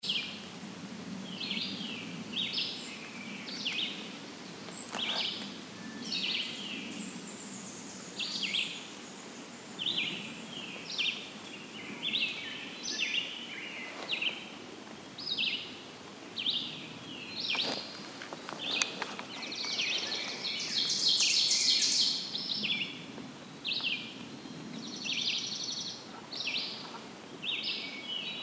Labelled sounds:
Rose-breasted Grosbeak (Pheucticus ludovicianus)
- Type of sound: song
- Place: Caroline (near Brooktondale), Tompkins County, New York, United States
- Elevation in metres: 460
- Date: 2019-06-07 09:00